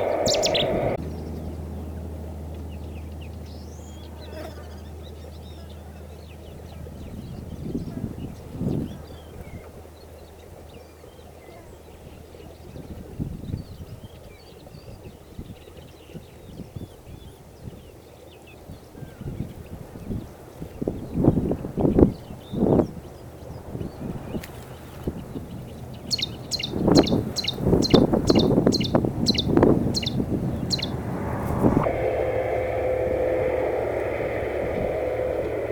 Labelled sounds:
Cetti's Warbler (Cettia cetti)
- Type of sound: song